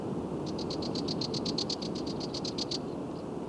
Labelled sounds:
Sardinian Warbler (Curruca melanocephala)
- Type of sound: call
- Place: Le Grau du Roi, France
- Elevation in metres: 0
- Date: 2018-03-31 07:00